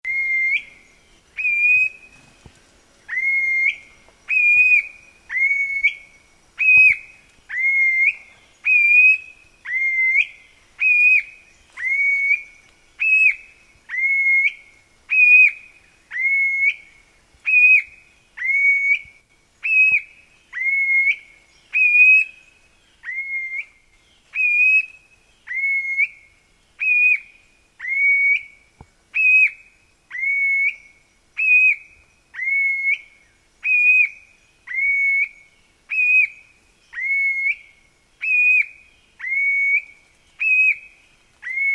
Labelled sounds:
Falcated Wren-Babbler (Ptilocichla falcata)
- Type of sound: song
- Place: Palawan; near Sabang, Philippines
- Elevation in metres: 120
- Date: 2010-04-20
- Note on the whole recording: Previously published on AVoCet as AV10578. Certainty: 100%. ID determined by: not specifically indicated; recordist normally sees birds recorded and indicates if any question; matches knowns. GPS: estimate from Google Earth